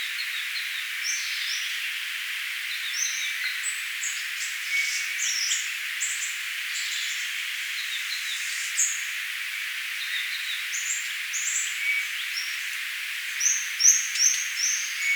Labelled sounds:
Grey Cuckooshrike (Ceblepyris caesius)
- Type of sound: call